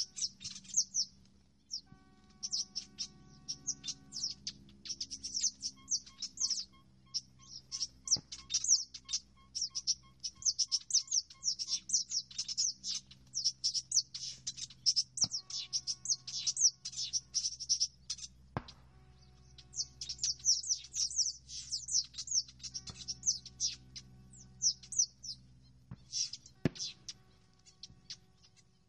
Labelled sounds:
Black-headed Weaver (Ploceus melanocephalus)